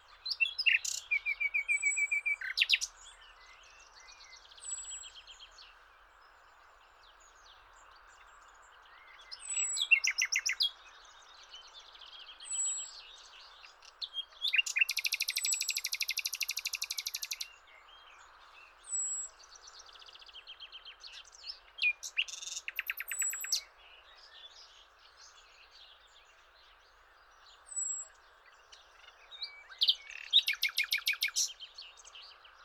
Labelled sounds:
Common Nightingale (Luscinia megarhynchos)